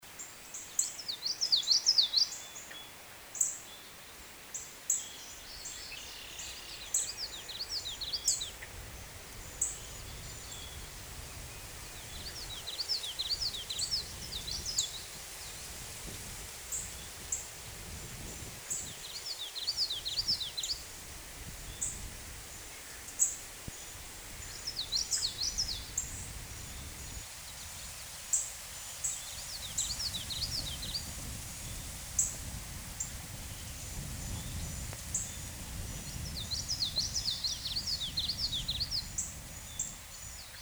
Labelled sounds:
Common Yellowthroat (Geothlypis trichas)
- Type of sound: song
- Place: Seven Islands Wildlife Refuge, Tennesee, United States
- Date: 2011-04-19 14:55